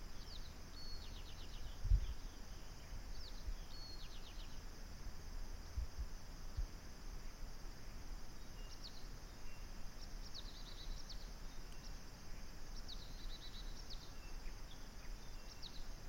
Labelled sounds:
Blyth's Reed Warbler (Acrocephalus dumetorum)
- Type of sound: song